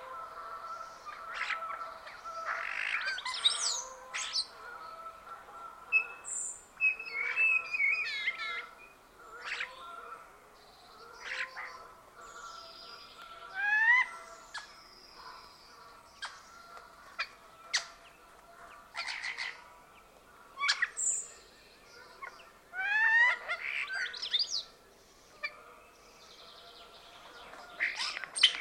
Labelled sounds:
Common Starling (Sturnus vulgaris)
- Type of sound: song